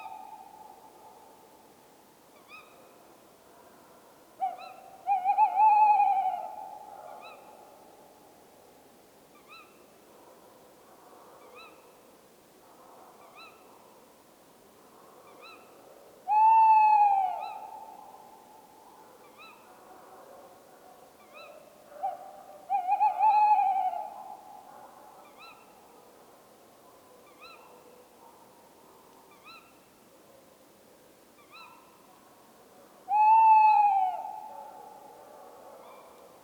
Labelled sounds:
Tawny Owl (Strix aluco)